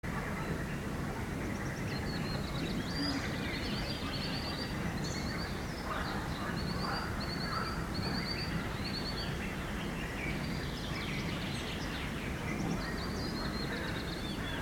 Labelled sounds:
Common Sandpiper (Actitis hypoleucos)
- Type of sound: call, song
- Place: Kokshamary, Zvenigovsky District, Mari El Republic, Russian Federation
- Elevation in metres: 50
- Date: 2021-05-11 06:00